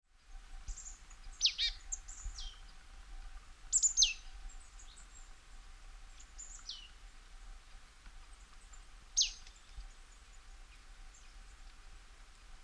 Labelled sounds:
Marsh Tit (Poecile palustris)
- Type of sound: call
- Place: Gmina Iłowo-Osada (near Iłowo-Osada), Działdowo County, Warmian-Masurian Voivodeship, Poland
- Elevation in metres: 160
- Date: 2017-01-14 09:30